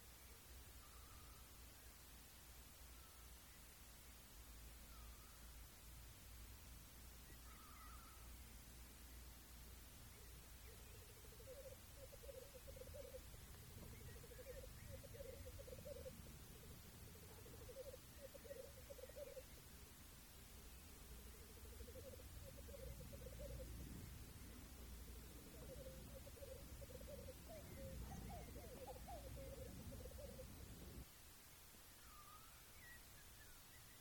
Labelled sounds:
Black Grouse (Lyrurus tetrix)
- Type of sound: call, song
- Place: Niedersachsen, Germany
- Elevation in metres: 90
- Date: 2021-05-29 06:40
- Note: Tascam DR-05X – recording not modified. Habitat: heath lands. Faint calls due to great distance to the recorder